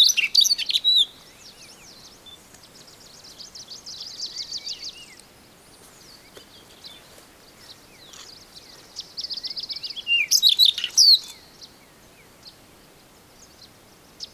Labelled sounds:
Siberian Rubythroat (Calliope calliope)
- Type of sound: song